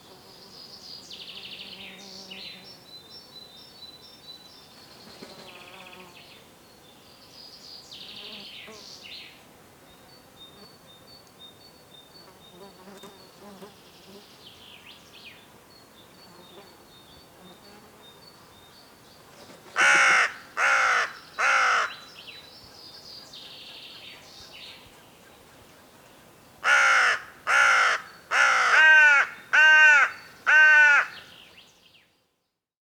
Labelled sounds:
Hooded Crow (Corvus cornix)
- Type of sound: call